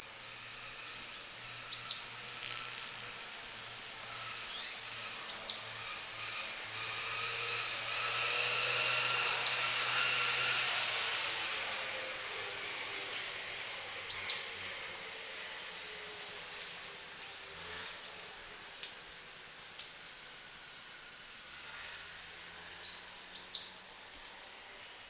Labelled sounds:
Sulphury Flycatcher (Tyrannopsis sulphurea)
- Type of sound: call
- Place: Roura, Beauséjour, French Guiana
- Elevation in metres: 110
- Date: 2018-09-05 08:30